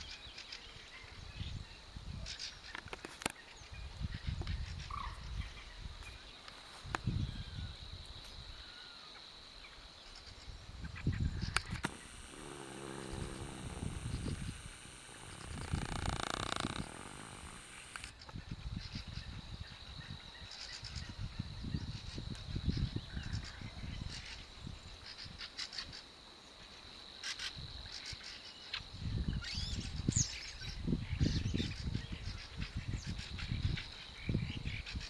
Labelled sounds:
Fieldfare (Turdus pilaris)
- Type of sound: song